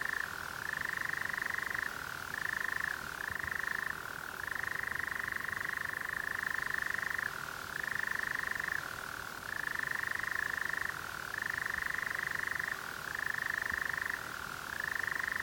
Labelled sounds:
European Nightjar (Caprimulgus europaeus)
- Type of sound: song